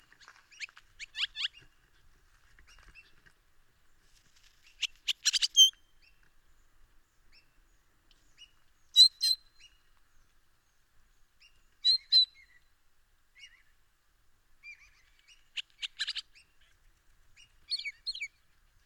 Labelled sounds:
Great-tailed Grackle (Quiscalus mexicanus)
- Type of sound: song
- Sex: male
- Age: adult
- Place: Ahome, Sinaloa, Mexico
- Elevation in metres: 0
- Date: 2020-06-23 09:30